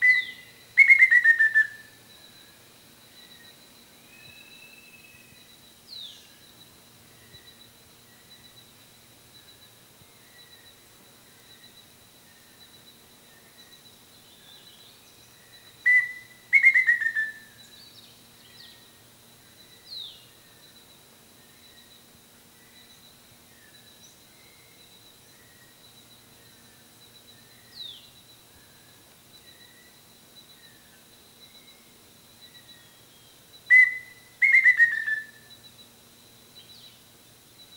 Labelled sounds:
Black-faced Antthrush (Formicarius analis)
- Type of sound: song